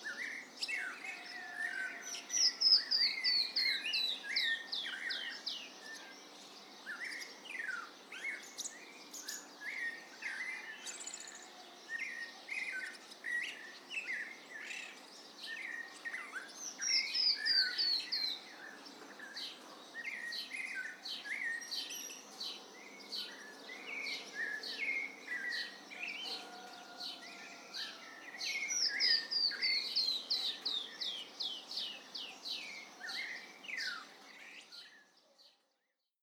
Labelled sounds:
Canyon Wren (Catherpes mexicanus)
- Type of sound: song